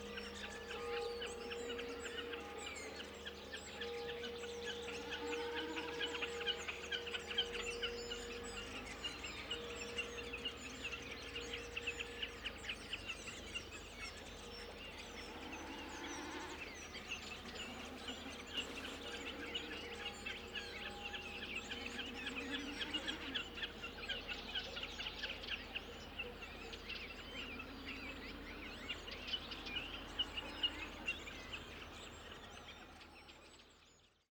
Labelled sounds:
Common Snipe (Gallinago gallinago)
- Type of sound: song